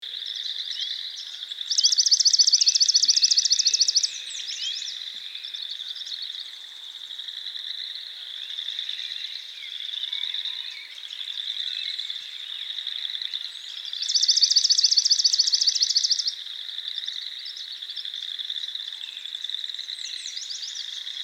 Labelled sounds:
Swamp Sparrow (Melospiza georgiana)
- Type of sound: song
- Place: Wild River State Park, Chisago County, Minnesota, United States
- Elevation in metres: 260
- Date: 2014-05-11 06:50
- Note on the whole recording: Singing from small bush at edge of a wet meadow. Recorded with Sony PCM-M10 and parabolic reflector. Light filtering of lower frequencies